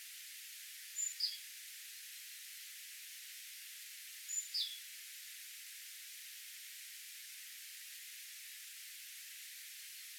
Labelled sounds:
Great Tit (Parus major)
- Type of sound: call